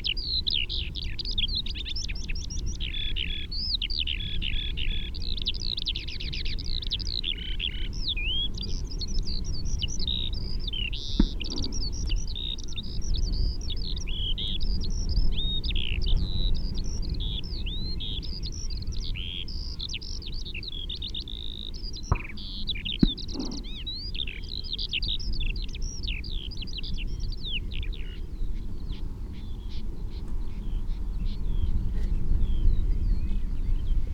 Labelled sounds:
Eurasian Skylark (Alauda arvensis)
- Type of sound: song